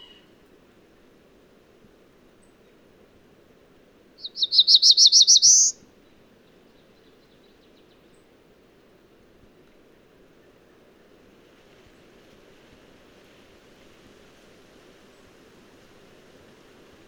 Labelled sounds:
Black-throated Blue Warbler (Setophaga caerulescens)
- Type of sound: song